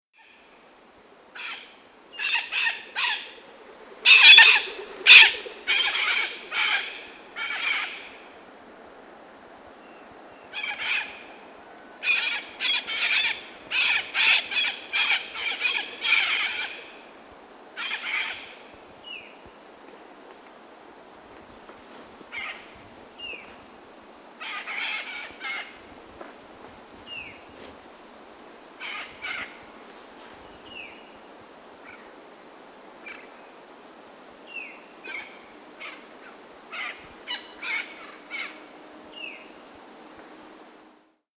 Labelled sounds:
Golden-plumed Parakeet (Leptosittaca branickii)
- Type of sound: call, call flight
- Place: R.N. Rio Blanco, Caldas, Colombia
- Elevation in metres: 2600
- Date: 2009-12-29 14:00